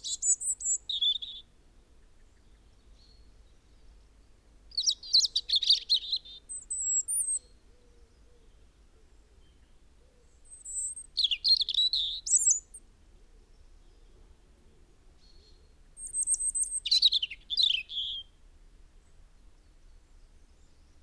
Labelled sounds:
European Robin (Erithacus rubecula)
- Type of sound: song